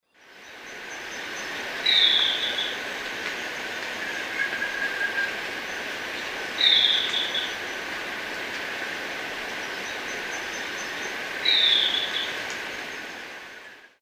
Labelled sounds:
Collared Trogon (Trogon collaris)
- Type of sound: alarm call, song
- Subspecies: virginalis
- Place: Esmeraldas: El Cristal Alto, Río Pachamama valley, Ecuador
- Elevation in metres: 1250